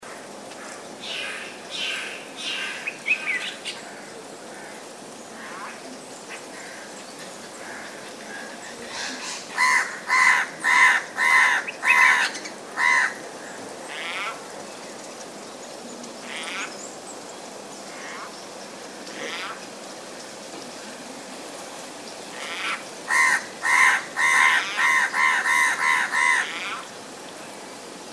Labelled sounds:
Broad-billed Roller (Eurystomus glaucurus)
- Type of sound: call
- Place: Michamvi Kae, Kati, Unguja South Region, Tanzania
- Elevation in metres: 20
- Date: 2019-10-03 06:30